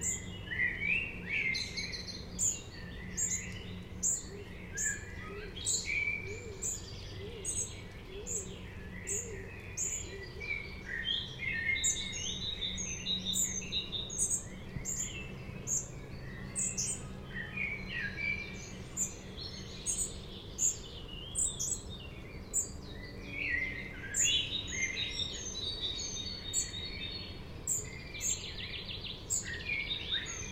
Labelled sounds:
Spotted Flycatcher (Muscicapa striata)